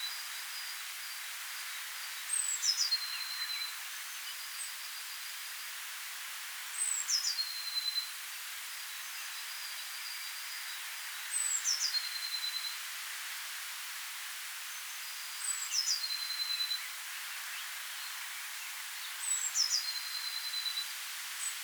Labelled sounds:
Eurasian Blue Tit (Cyanistes caeruleus)
- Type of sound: song